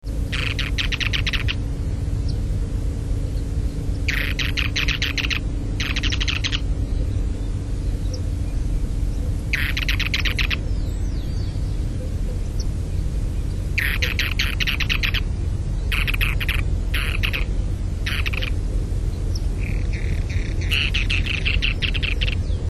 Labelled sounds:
Chotoy Spinetail (Schoeniophylax phryganophilus)
- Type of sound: song
- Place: Salto, Uruguay
- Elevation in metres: 30
- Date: 2012-08-31 10:30